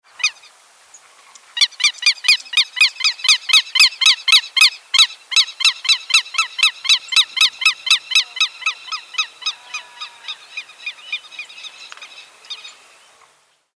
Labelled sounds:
Andean Lapwing (Vanellus resplendens)
- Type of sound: song
- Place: Lago Titicaca, Bolivia
- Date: 1999-09-07